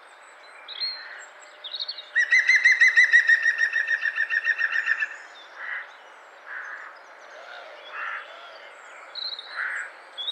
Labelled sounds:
European Green Woodpecker (Picus viridis)